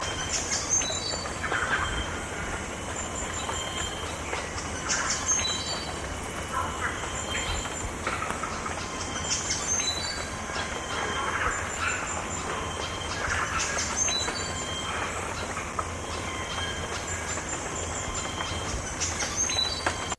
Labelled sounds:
White-bellied Thicket Fantail (Rhipidura leucothorax)
- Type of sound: song
- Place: Tangguh, West Papua, Indonesia
- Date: 2002-03-29 06:50